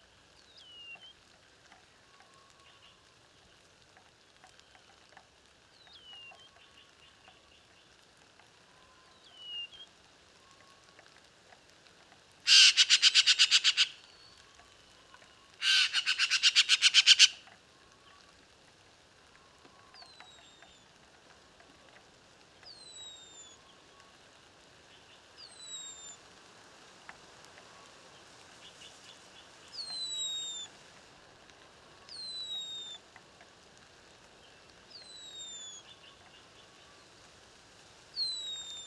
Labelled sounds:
Red-billed Blue Magpie (Urocissa erythroryncha)
- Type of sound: call
- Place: Cloud's End, Uttarakhand, India
- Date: 2019-04-18 5:54